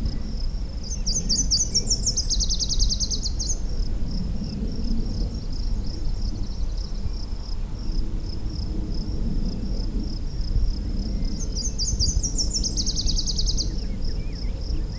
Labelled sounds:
Nashville Warbler (Leiothlypis ruficapilla)
- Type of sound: song